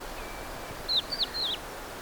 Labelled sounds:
Crested Lark (Galerida cristata)
- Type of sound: song
- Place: Santa Maria (near Tavira), Tavira, Faro, Portugal
- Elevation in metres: 0
- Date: 2019-03-23 18:34